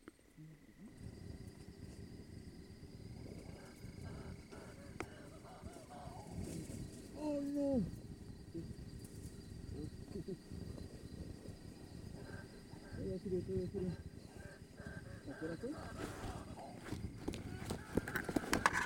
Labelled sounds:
Townsend's Shearwater (Puffinus auricularis)
- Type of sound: call